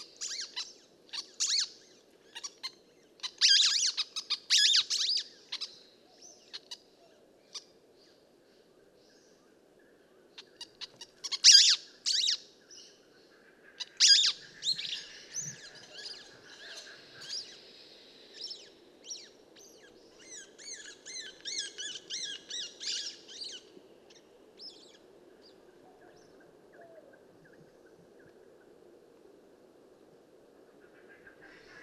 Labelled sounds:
Sulphur-bellied Flycatcher (Myiodynastes luteiventris)
- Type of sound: call